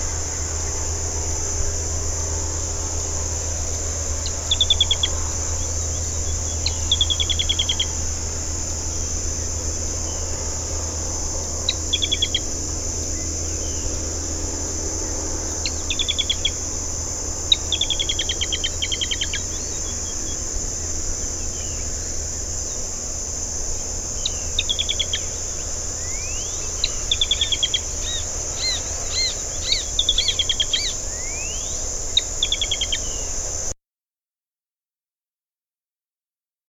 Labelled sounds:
Grey-breasted Crake (Laterallus exilis)
- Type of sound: call?